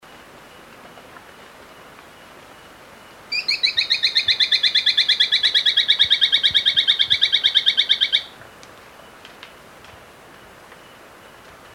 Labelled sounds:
Spillmann's Tapaculo (Scytalopus spillmanni)
- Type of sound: song, female advertising song
- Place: Antioquia: Mesenia, Colombia
- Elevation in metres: 2300
- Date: 2004-08-22 16:15